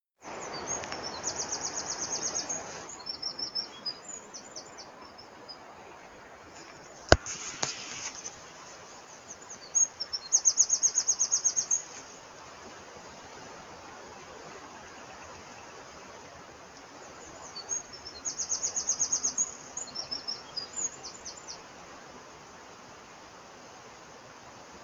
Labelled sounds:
European Robin (Erithacus rubecula)
- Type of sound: song
- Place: Montaña Central (near Mieres), Asturias, Principado de Asturias, Spain
- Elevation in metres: 200
- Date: 2016-03-02 09:45
- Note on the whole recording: Fuente: Naturaleza, Fauna y Flora de Asturias